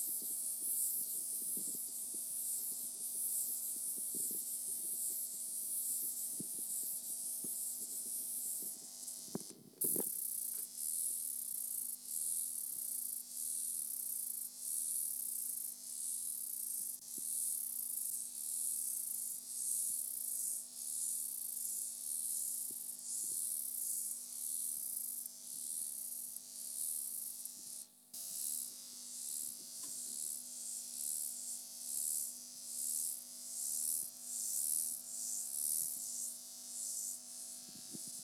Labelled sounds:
Stripe-winged Grasshopper (Stenobothrus lineatus)
- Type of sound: calling song